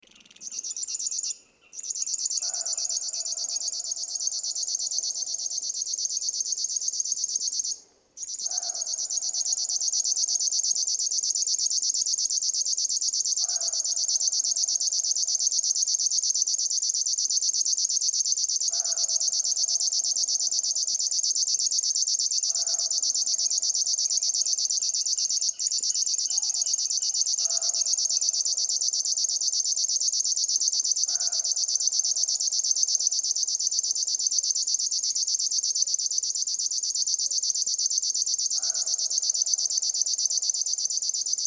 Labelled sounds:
River Warbler (Locustella fluviatilis)
- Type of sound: song
- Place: Leoncin, Poland
- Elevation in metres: 70
- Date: 2015-05-15 21:00
- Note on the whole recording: In the background - Roe deer